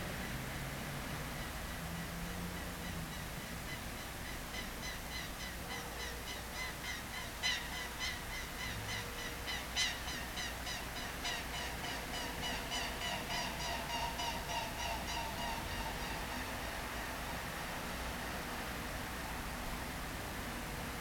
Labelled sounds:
Mute Swan (Cygnus olor)
- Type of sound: nocturnal flight call
- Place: Rochefort, Charente-Maritime, Nouvelle-Aquitaine, France
- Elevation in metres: 10
- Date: 2024-01-27 19:15